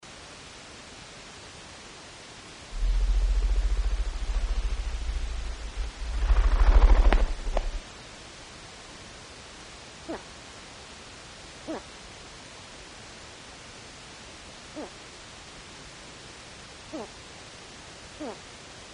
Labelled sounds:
Spruce Grouse (Canachites canadensis)
- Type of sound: call, display
- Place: Birch Creek, Alaska, United States
- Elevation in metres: 418
- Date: 2013-08-12 08:33
- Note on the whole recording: A sequence with vocal calls and display behavior